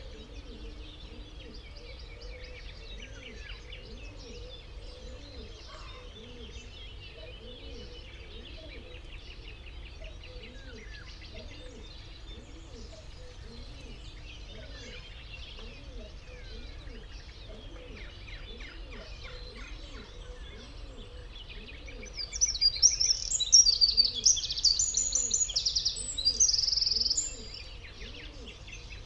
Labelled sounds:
Eurasian Wren (Troglodytes troglodytes)
- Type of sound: call